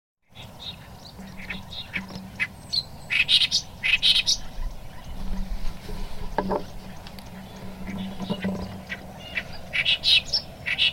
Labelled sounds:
Great Reed Warbler (Acrocephalus arundinaceus)
- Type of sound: call
- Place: Al-Jahra, Al Jahra, Kuwait
- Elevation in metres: 0
- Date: 2014-03-01 02:00